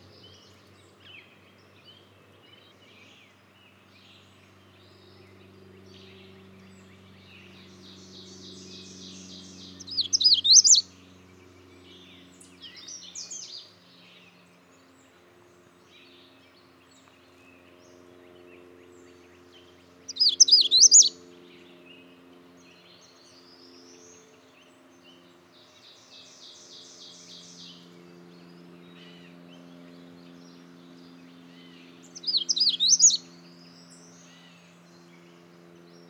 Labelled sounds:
Magnolia Warbler (Setophaga magnolia)
- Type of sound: song